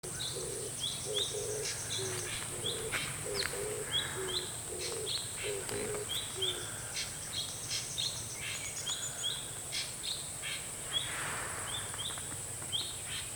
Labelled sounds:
Ashy Drongo (Dicrurus leucophaeus)
- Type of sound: call, song
- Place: Tatkon, Yamethin, Naypyidaw Union Territory, Myanmar
- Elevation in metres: 440
- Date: 2015-10-27 08:30